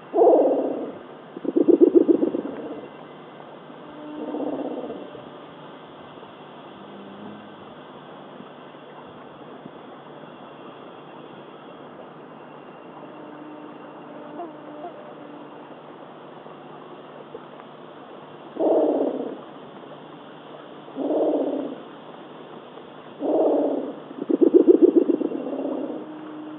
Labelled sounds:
Tawny-browed Owl (Pulsatrix koeniswaldiana)
- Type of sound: song